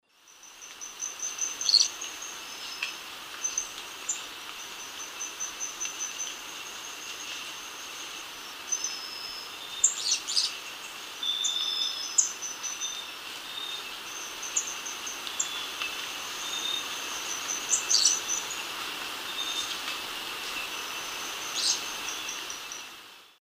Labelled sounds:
Three-striped Warbler (Basileuterus tristriatus)
- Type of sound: call
- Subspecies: daedalus
- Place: Esmeraldas: El Cristal Alto, Río Pachamama valley, Ecuador
- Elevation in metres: 1250